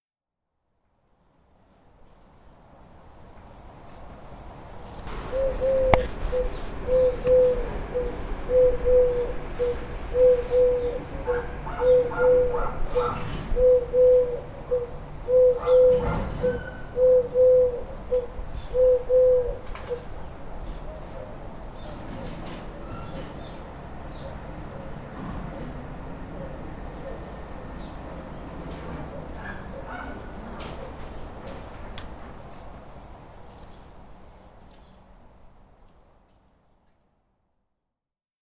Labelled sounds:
Eurasian Collared Dove (Streptopelia decaocto)
- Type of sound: song
- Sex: male
- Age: adult
- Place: Valmontone, Città Metropolitana di Roma, Lazio, Italy
- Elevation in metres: 320
- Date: 2021-08-28 08:32